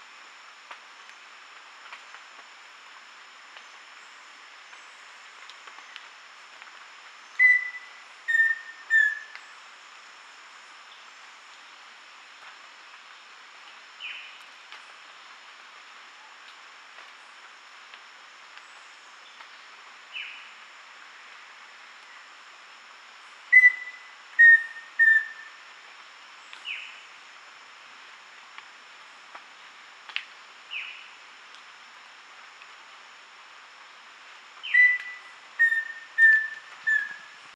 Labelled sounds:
Black-faced Antthrush (Formicarius analis)
- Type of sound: song